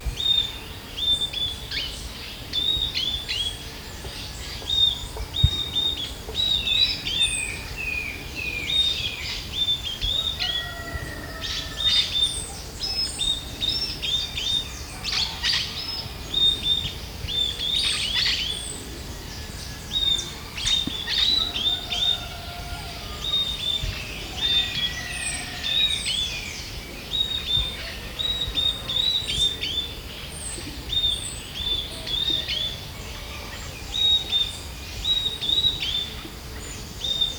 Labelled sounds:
Southern Beardless Tyrannulet (Camptostoma obsoletum)
- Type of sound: call
- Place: Hotel Tinamú Birding Nature Reserve, Colombia
- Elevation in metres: 1248
- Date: 2015-01-12 06:16
- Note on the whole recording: tall palm, surrounded by scrubs and secundary forest, cloudy day. ID by Jeisson Poveda